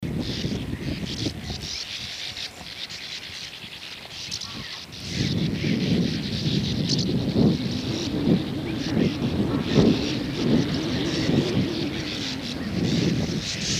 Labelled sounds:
Sand Martin (Riparia riparia)
- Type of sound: call
- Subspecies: riparia
- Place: Oeverlanden Hollands Diep, Netherlands
- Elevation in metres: 0
- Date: 2010-04-24 13:58
- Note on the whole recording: several types of call from same breeding colony as in 61813xc and 61814xc